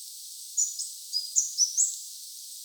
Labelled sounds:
Pemba White-eye (Zosterops vaughani)
- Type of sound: song
- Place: Pemba North, Ngezi Forest edge, Tanzania
- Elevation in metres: 35
- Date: 2021-01-17 11:05